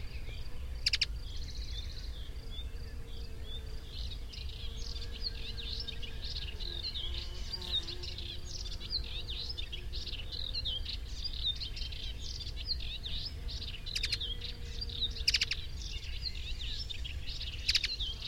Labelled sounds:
Cirl Bunting (Emberiza cirlus)
- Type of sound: song